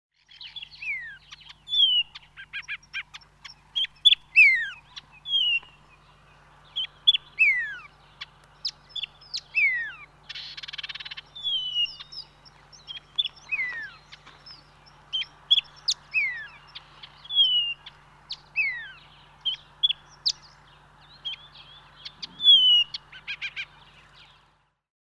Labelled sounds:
Kalahari Scrub Robin (Cercotrichas paena)
- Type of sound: song
- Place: Etosha National Park, east side, Namibia
- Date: 2016-11-16 5:30